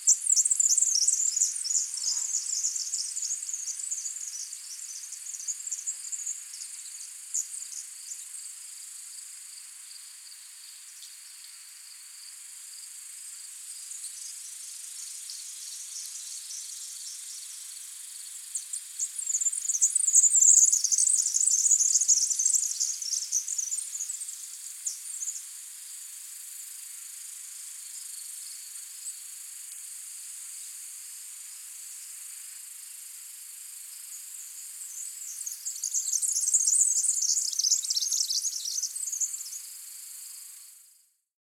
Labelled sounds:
Red-backed Fairywren (Malurus melanocephalus)
- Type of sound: song